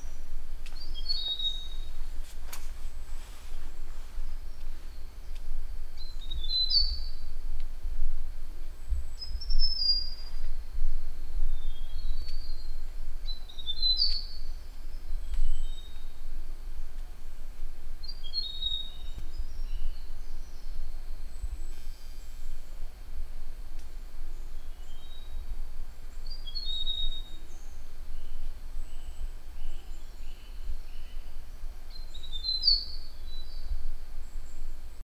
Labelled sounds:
Mountain Tailorbird (Phyllergates cucullatus)
- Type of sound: song